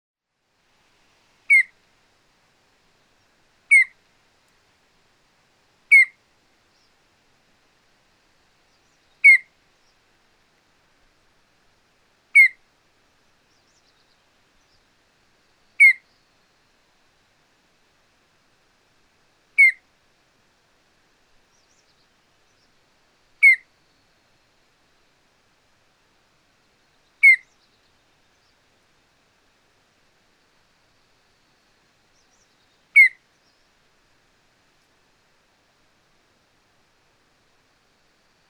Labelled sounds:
Ayacucho Antpitta (Grallaria ayacuchensis)
- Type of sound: song
- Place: Rumichaca, Ayacucho, Peru
- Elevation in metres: 3200
- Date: 2021-09-16 07:30
- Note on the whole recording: Short songs from a bird on the ground in dense treeline scrub, moving a bit between each note